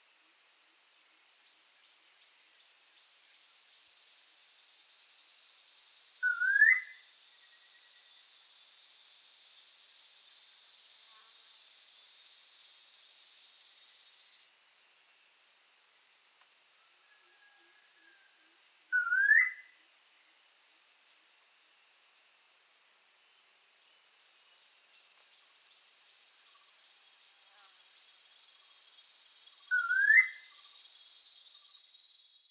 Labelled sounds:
Blue-naped Pitta (Hydrornis nipalensis)
- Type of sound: song